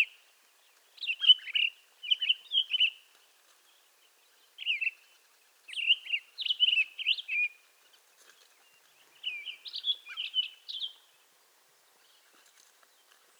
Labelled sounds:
Townsend's Solitaire (Myadestes townsendi)